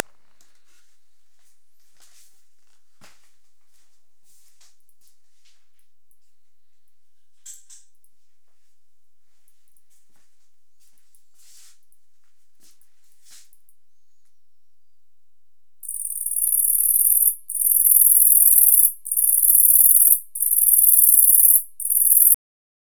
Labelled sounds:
Tenerife Green Bush-cricket (Calliphona koenigi)
- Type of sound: calling song
- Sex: male
- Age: adult
- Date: 2015-09-01
- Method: studio recording
- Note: original filename: Calliphonakoenigi2015_11 M00051.WAV, in gauze-cage; Mikro 1,5 m nntfernt